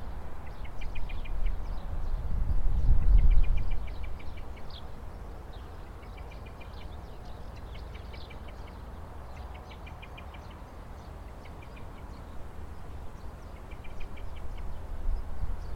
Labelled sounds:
Common Blackbird (Turdus merula)
- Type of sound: call